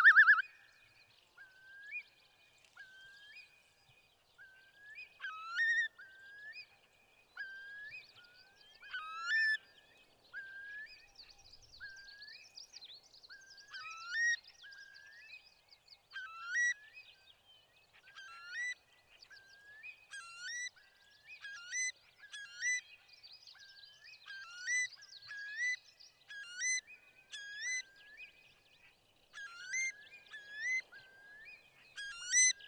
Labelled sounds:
Eurasian Curlew (Numenius arquata)